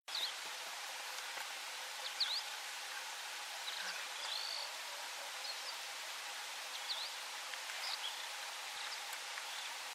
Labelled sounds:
Wood Pipit (Anthus nyassae)
- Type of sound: song
- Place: Masvingo, Masvingo Province, Zimbabwe
- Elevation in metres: 1100
- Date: 2019-12-09 07:00